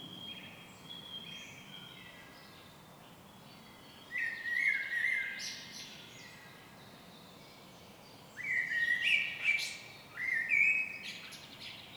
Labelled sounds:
Common Blackbird (Turdus merula)
- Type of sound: song